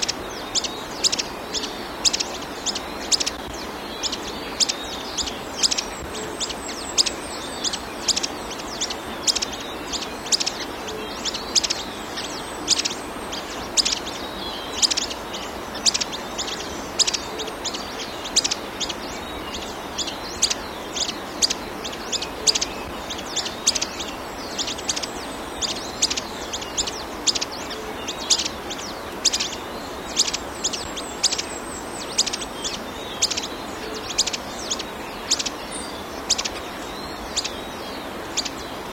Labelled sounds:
White-throated Tyrannulet (Mecocerculus leucophrys)
- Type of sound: dawnsong